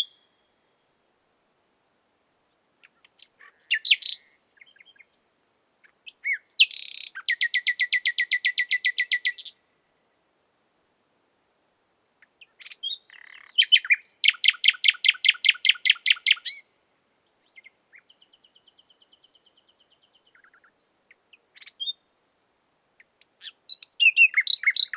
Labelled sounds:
Common Nightingale (Luscinia megarhynchos)
- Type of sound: song